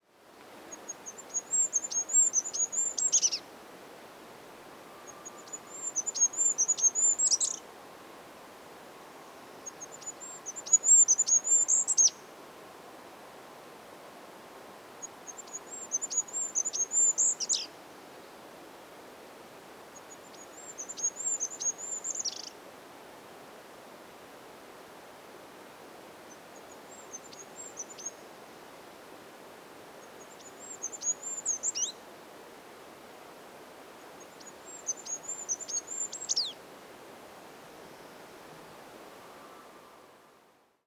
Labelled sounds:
Goldcrest (Regulus regulus)
- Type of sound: song
- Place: Väänikvere, Tartu, Tartu County, Estonia
- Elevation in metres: 60
- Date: 2024-03-22 08:00